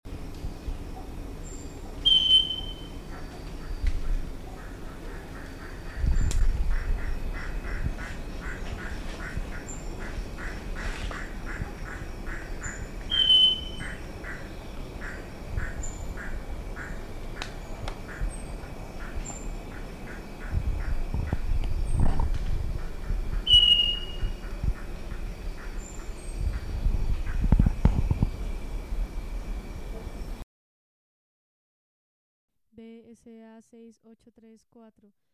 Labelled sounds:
White-mantled Barbet (Capito hypoleucus)
- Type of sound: call
- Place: Estación La Pradera (parte alta), Colombia
- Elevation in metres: 1450
- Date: 2001-07-21